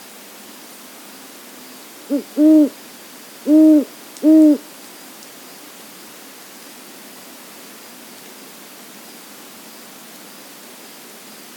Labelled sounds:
Great Horned Owl (Bubo virginianus)
- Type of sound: song
- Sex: male
- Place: Glendora Ridge Motorway, San Gabriel Mountains, Los Angeles County, California, United States
- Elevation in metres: 750
- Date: 2012-04-11 20:11
- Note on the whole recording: Recorded at a range of roughly 20 meters. Equipment: Sony PCM-M10 and a Sennheiser ME67. Edits: trimmed and normalized to -3 dB